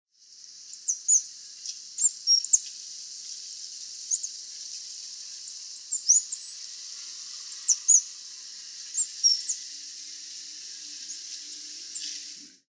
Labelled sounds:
White-browed Brushfinch (Arremon torquatus)
- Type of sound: song
- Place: Calilegua NP, Jujuy, Argentina
- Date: 2013-10-20 16:00